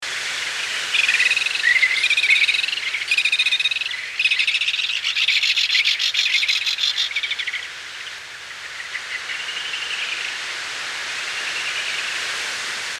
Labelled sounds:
Least Auklet (Aethia pusilla)
- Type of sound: call
- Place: St. Paul Island, Pribilof's, Alaska, United States
- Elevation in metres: 100
- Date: 2015-05-25 08:33
- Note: On cliff face